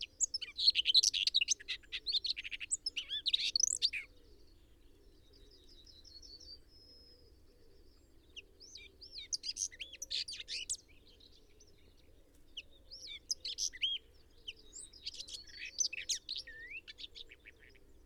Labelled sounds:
Common Whitethroat (Curruca communis)